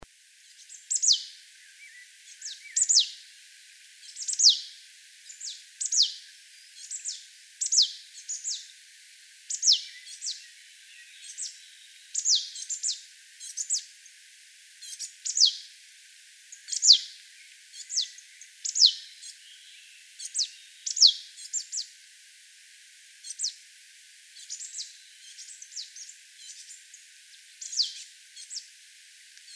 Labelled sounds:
Marsh Tit (Poecile palustris)
- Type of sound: call
- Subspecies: italicus
- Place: Piovà Massaia, Italy
- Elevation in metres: 230
- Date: 2009-04-18 17:00